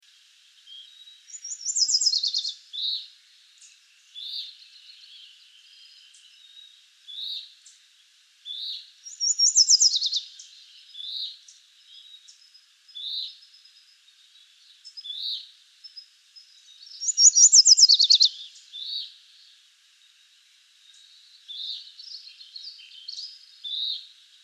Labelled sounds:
American Yellow Warbler (Setophaga aestiva)
- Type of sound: song
- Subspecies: brewsteri
- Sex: male
- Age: adult
- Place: Mike's Sky Rancho, Sierra San Pedro Martir, Baja California, Mexico
- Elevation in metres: 1200
- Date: 2021-05-18 06:42
- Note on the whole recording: singing from canopy of willow grove; presence level and behavior consistent with local breeders, not migrants